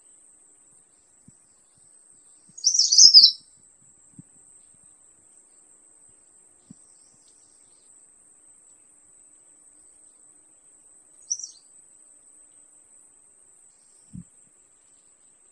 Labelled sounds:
Davison's Leaf Warbler (Phylloscopus intensior)